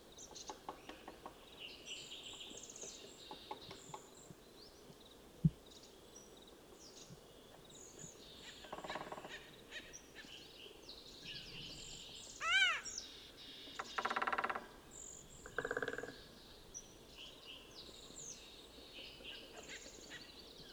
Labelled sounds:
Acorn Woodpecker (Melanerpes formicivorus)